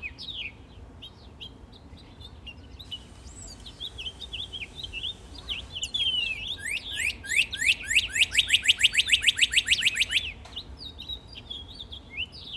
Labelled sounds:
Northern Cardinal (Cardinalis cardinalis)
- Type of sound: song